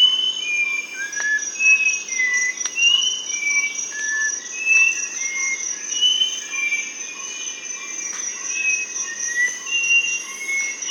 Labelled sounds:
Sooty-capped Babbler (Malacopteron affine)
- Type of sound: song